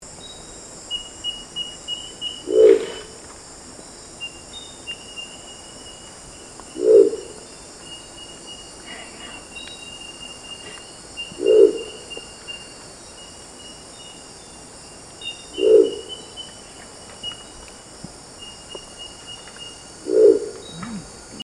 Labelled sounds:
Crested Owl (Lophostrix cristata)
- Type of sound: call
- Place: Cristalino Jungle Lodge, Alta Floresta, Mato Grosso, Brazil
- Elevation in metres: 260
- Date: 2018-08-07 18:00
- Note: About 40ft away in terra firme. Heard first then called in with playback. Low pass filter and amplified